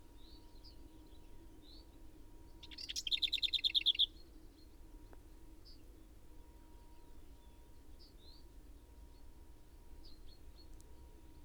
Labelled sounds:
Lesser Whitethroat (Curruca curruca)
- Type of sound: song
- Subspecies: curruca
- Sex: male
- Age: adult
- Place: Ryedale District (near Helperthorpe), North Yorkshire, England, United Kingdom
- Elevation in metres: 110
- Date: 2022-04-25 06:44